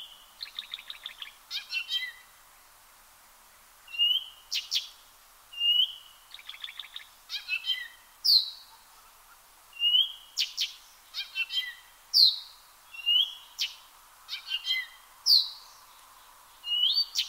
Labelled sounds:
Blyth's Reed Warbler (Acrocephalus dumetorum)